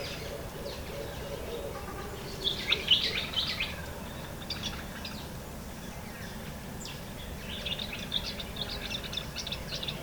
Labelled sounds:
Common Bulbul (Pycnonotus barbatus)
- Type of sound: call, song
- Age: adult
- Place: University Campus, Maiduguri, Borno, Nigeria
- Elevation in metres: 340
- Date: 2020-09-05 06:30